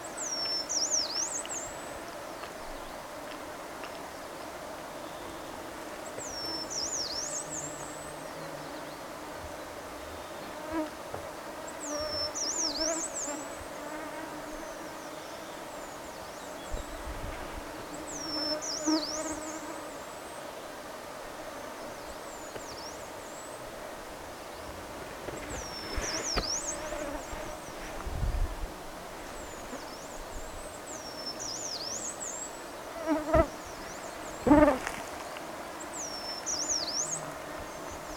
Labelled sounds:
Yellow-browed Warbler (Phylloscopus inornatus)
- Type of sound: song